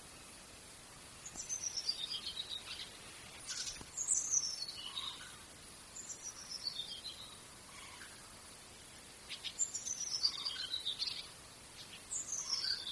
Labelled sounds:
Fulvous-chested Jungle Flycatcher (Cyornis olivaceus)
- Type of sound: song